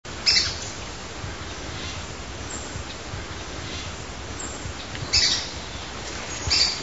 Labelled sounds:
Stub-tailed Spadebill (Platyrinchus cancrominus)
- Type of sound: call
- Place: Bajo Trail, Chan Chich, Belize
- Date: 2005-03-28